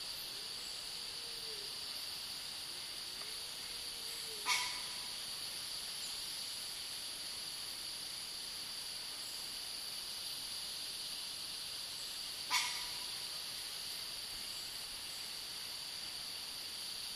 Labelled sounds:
Halmahera Paradise-crow (Lycocorax pyrrhopterus)
- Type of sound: call
- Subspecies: morotensis
- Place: Jalan Logging Besar, East Morotai, Morotai Island, North Maluku, Indonesia
- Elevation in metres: 750
- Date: 2014-07-02 15:07
- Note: Single note calls